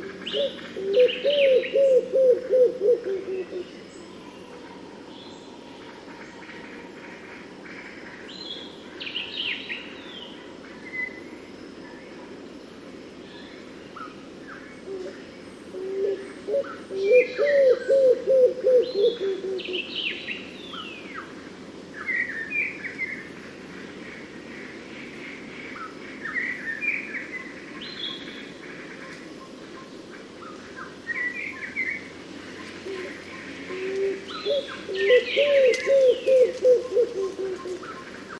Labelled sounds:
Eastern Bronze-naped Pigeon (Columba delegorguei)
- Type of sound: song